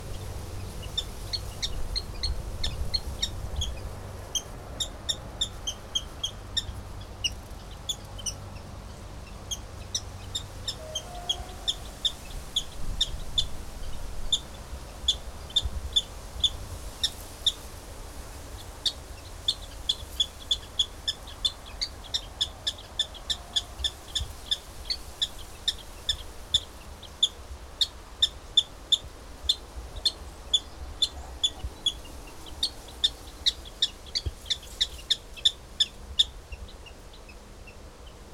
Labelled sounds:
Water Rail (Rallus aquaticus)
- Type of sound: call
- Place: Caldas (near Catoira), Pontevedra, Galicia, Spain
- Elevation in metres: 0
- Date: 2021-09-01 15:00